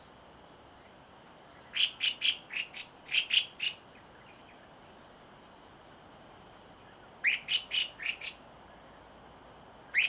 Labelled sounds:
Taiwan Scimitar Babbler (Pomatorhinus musicus)
- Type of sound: call
- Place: Taiwan, Hualien County, Taiwan Province
- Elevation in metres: 380
- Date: 2013-04-17 07:47